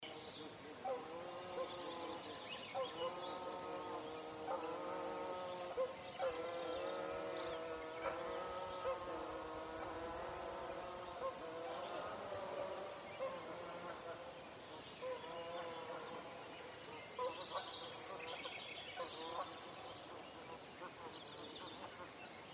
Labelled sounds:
Canada Goose (Branta canadensis)
- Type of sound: call
- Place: Lower Kantishna River, Alaska, United States
- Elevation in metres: 170
- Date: 2010-06-06 02:14
- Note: Long, low murmurs (here reusing terminology from XC191661) interspersed with short calls. Site located in open spruce woodland habitat of the Lake Minchumina lowlands. Immediately adjacent to the station on both sides were muskeg ponds with standing water. Area was burned over during the summer of 2009